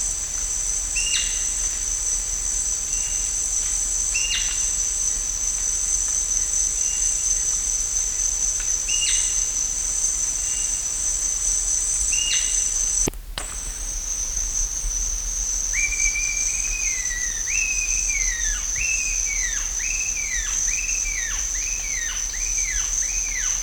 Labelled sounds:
Amazonian Royal Flycatcher (Onychorhynchus coronatus)